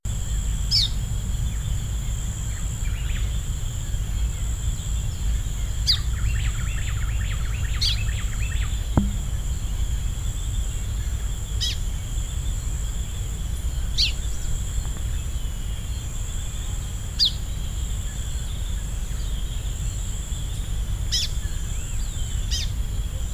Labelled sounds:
Variable Seedeater (Sporophila corvina)
- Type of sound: call
- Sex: male
- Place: Finca Bayano (La Jagua Marsh), Panama
- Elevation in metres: 0
- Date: 2017-06-05 06:24